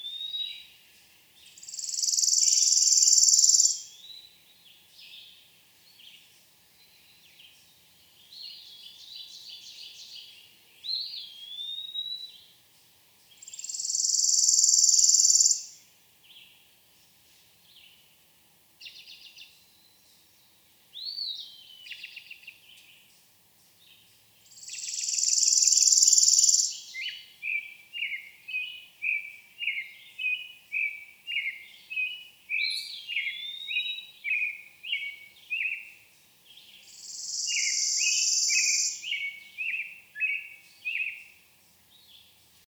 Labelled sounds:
Worm-eating Warbler (Helmitheros vermivorum)
- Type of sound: song